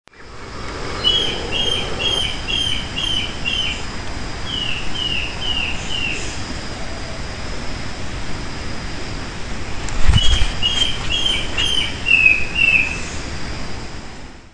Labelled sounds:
Blue-lored Antbird (Percnostola immaculata)
- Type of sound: song
- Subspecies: concepcion
- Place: Cali, Valle del Cauca, Colombia
- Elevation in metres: 1600
- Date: 2021-01-07 08:30